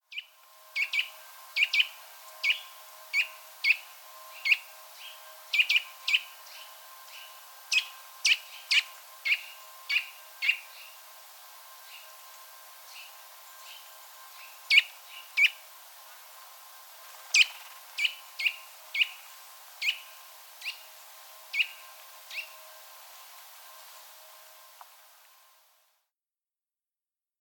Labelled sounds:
Eurasian Nuthatch (Sitta europaea)
- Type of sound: call
- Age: adult
- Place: Tyresö, Tyresö Municipality, Stockholms län, Sweden
- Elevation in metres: 10
- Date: 2020-10-30 09:30
- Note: Two individuals calling to each other